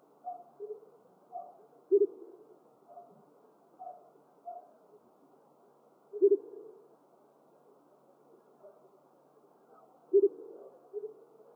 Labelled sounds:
Andean Motmot (Momotus aequatorialis)
- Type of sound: song